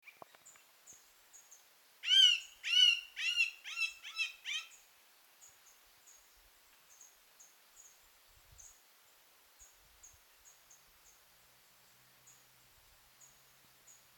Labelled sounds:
Bay Woodpecker (Blythipicus pyrrhotis)
- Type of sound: call
- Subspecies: pyrrhotis
- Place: Mindat, Chin State, Myanmar
- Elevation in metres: 2700
- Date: 2017-01-10 07:00
- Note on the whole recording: This recording has the calls of two Bay Woodpeckers. The louder one is about 10 meters directly above in a tree. The other is in a different tree about 25 meters away. The recording ends when the woodpecker above flies away and the more distant woodpecker calls as it flies away in the same direction as the first